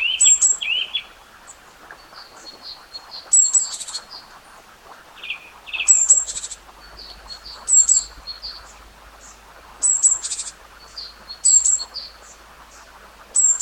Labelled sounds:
Great Tit (Parus major)
- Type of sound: call